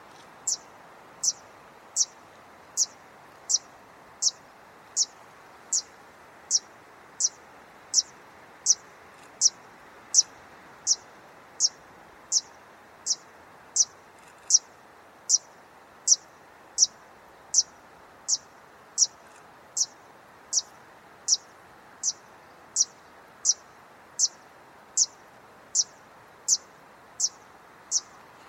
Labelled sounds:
Zitting Cisticola (Cisticola juncidis)
- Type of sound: song